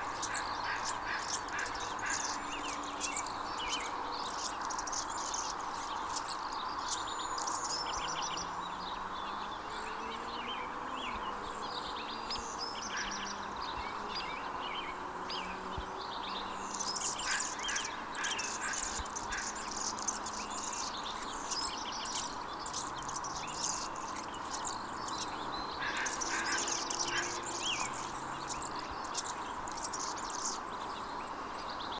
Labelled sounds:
Anna's Hummingbird (Calypte anna)
- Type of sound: song